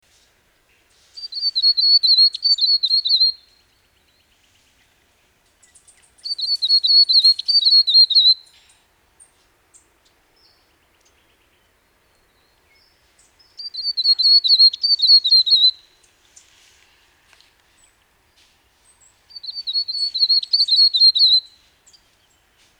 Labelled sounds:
Scarlet Robin (Petroica boodang)
- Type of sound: song
- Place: Ironbark Basin, Point Addis Marine National Park, Victoria, Australia
- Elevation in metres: 100
- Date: 2016-01-19 06:30
- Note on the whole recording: songs from a bird perched high in tall, mixed woodland with an open understory